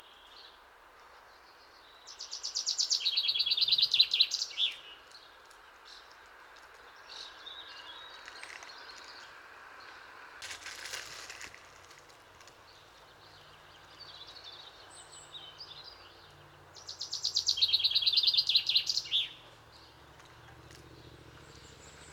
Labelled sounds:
Common Chaffinch (Fringilla coelebs)
- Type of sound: song
- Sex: male
- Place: F44 - LA-CHAPELLE-SUR-ERDRE, center, France
- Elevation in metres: 30
- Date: 2022-05-05 08:44